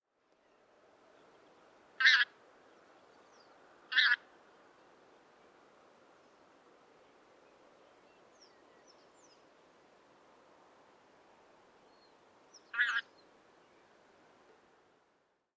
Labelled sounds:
Tundra Bean Goose (Anser serrirostris)
- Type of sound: flight call
- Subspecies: rossicus
- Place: Aardlapalu, Kastre Rural Municipality, Tartu maakond, Estonia
- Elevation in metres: 30
- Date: 2021-04-27 07:00